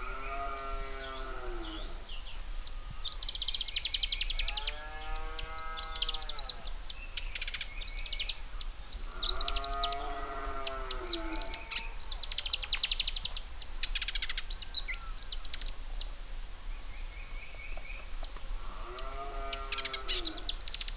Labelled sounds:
Regal Sunbird (Cinnyris regius)